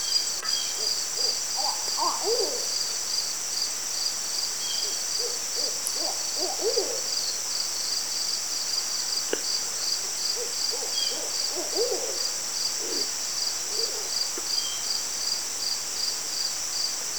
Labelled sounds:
Barred Owl (Strix varia)
- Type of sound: call
- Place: Pine Top, Kent County, Rhode Island, United States
- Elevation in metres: 90
- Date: 2015-08-19 18:00
- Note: Recorded with Canon EOS Rebel T3i built-in mic. Habitat: Successional, riparian, hardwood forest. Behavior: multiple birds giving these "monkey" calls back and forth throughout the evening. Conditions: Partially cloudy, warm evening (~75 F)